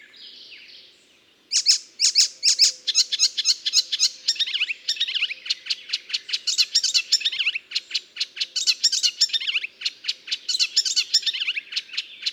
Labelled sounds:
Icterine Warbler (Hippolais icterina)
- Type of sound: song
- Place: Penderi, Valles pagasts, Latvia
- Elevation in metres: 40
- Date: 2006-06-17 06:00